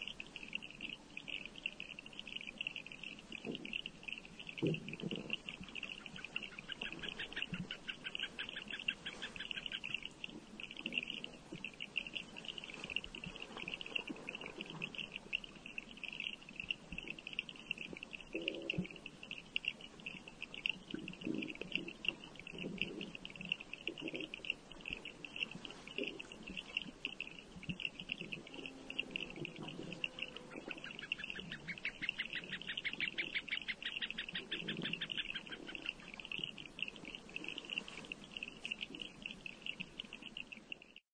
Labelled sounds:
Jameson's Snipe (Gallinago jamesoni)
- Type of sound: calls? display?